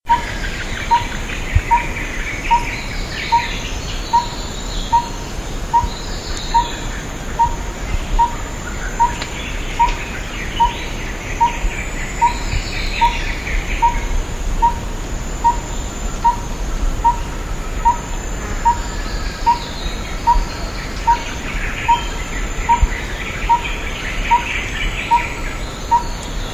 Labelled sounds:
Red-rumped Tinkerbird (Pogoniulus atroflavus)
- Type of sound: call
- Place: Semuliki NP, Bundibugyo, Western Region, Uganda
- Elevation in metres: 750
- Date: 2010-07-06 11:00